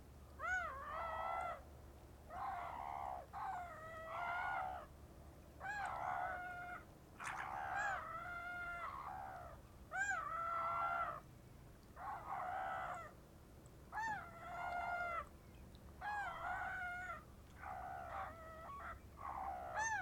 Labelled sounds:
Black-headed Gull (Chroicocephalus ridibundus)
- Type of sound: call